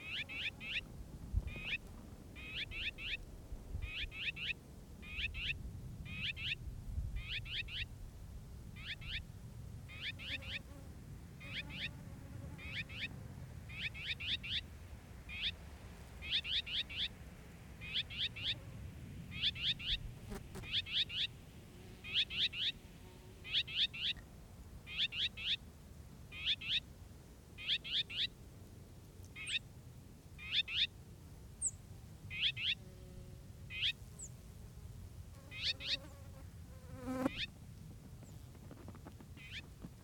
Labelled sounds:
Common Whitethroat (Curruca communis)